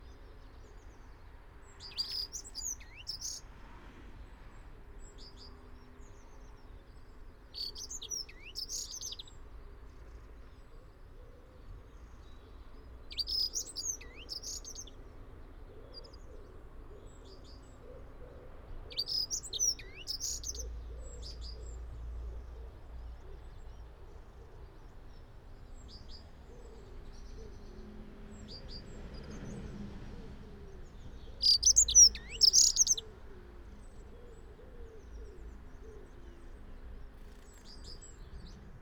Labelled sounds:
Dunnock (Prunella modularis)
- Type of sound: song
- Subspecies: modularis
- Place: Ryedale District, (near Helperthorpe), North Yorkshire, England, United Kingdom
- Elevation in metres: 80
- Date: 2019-02-11 08:36